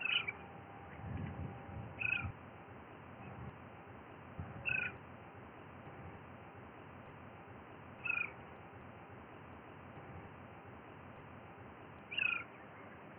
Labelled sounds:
Iberian Grey Shrike (Lanius meridionalis)
- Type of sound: call